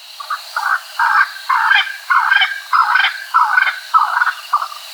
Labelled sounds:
Swainson's Spurfowl (Pternistis swainsonii)
- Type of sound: call
- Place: Klerksdorp, Southern DC, North West, South Africa
- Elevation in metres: 1400
- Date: 2019-01-06 07:00
- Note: Calling from short grass